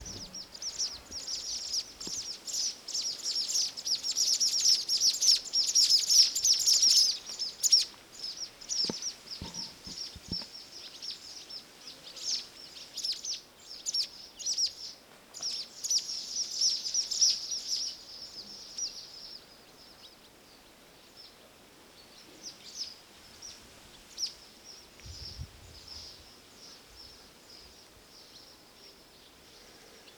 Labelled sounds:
Barn Swallow (Hirundo rustica)
- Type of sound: alarm call, call, flight call
- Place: Gmina Krzemieniewo (near Bojanice), leszczyński, Wielkopolskie, Poland
- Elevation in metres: 100
- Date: 2021-08-22 13:00
- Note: Old small orchard at the edge of the village. About 50 birds chasing female of Accipiter nisus. Recorder Zoom H5 + Sennheiser MKE 600